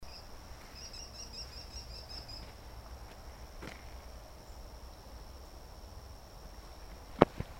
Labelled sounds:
American Kestrel (Falco sparverius)
- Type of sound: flight call
- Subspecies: tropicalis
- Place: Carretera hacia Aldea Villa Real, Francisco Morazán, Honduras
- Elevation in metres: 1100
- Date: 2016-01-08 04:00